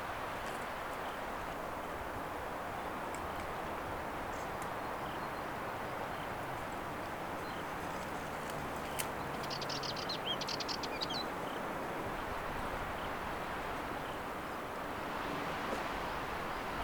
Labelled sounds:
Tristram's Warbler (Curruca deserticola)
- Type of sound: call, song
- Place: Toufliht, Al Haouz, Marrakech-Tensift-Al Haouz, Morocco
- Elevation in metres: 1400
- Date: 2016-04-06 15:00
- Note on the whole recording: ME66. In background the noise of a river, the bird was not so far (10mt) but the level of the song was not loud. Some gaps between strophes cut. same bird as XC318484 (alarm call)